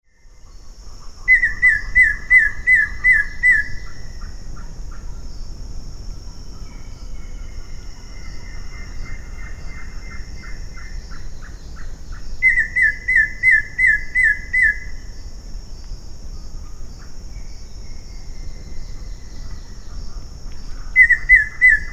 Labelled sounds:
Goeldi's Antbird (Percnostola goeldii)
- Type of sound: song
- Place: Pantiacolla Lodge, Manu, Madre de Dios, Peru
- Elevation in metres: 450
- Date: 2009-08-30 06:30